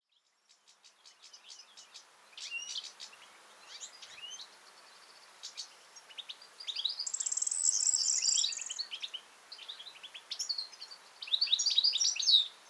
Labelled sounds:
European Goldfinch (Carduelis carduelis)
- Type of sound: call, song
- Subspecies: parva
- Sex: female, male
- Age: adult
- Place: Valle del Guadiato (near Villaviciosa de Córdoba), Córdoba, Andalucía, Spain
- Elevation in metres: 320
- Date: 2022-05-26
- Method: in the hand